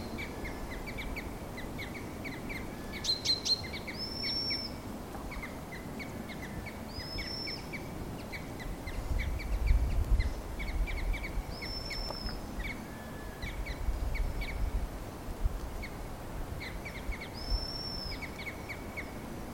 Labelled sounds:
Eurasian Pygmy Owl (Glaucidium passerinum)